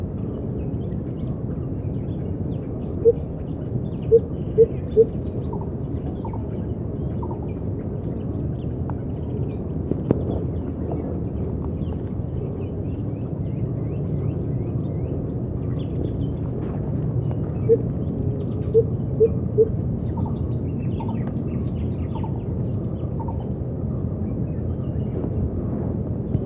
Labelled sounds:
Lesser Coucal (Centropus bengalensis)
- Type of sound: song
- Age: adult
- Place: Malappuram, Kerala, India
- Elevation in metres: 340
- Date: 2019-02-09 09:30